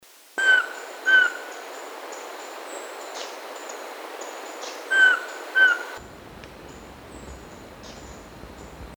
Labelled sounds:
East Brazilian Pygmy Owl (Glaucidium minutissimum)
- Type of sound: song
- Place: Monte Pascal, nr Itabela, Bahia, Brazil
- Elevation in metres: 50
- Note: Calling during the day - only managed to get two vocalisations